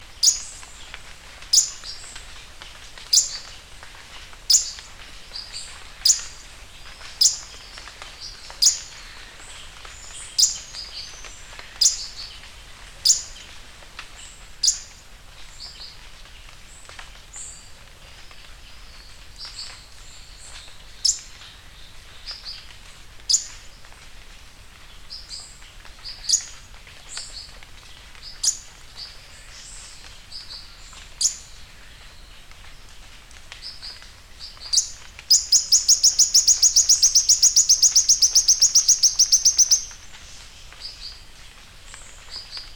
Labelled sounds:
Yellow-lored Tody-Flycatcher (Todirostrum poliocephalum)
- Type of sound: song
- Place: Ubatuba - Folha Seca road, Sao Paulo, Brazil
- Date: 2004-07-23 06:30
- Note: ID certainty 100%. (Archiv. tape 321 side B track 10 seq. A)